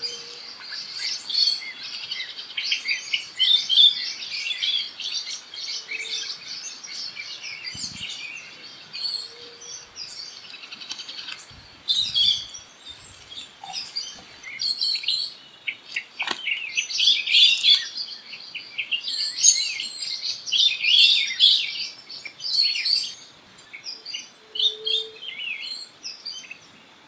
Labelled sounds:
Blacksmith Thrush (Turdus subalaris)
- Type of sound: song